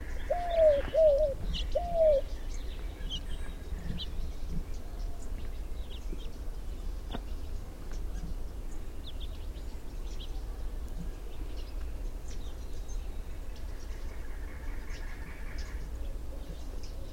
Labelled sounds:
White-winged Dove (Zenaida asiatica)
- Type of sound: song
- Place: San Miguel de Allende, Jardin Botanico, Mexico
- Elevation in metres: 1900
- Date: 2015-11-08 08:30